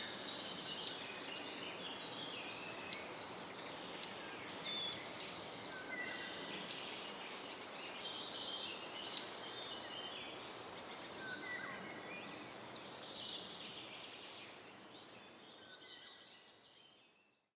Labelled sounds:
Collared Flycatcher (Ficedula albicollis)
- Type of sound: song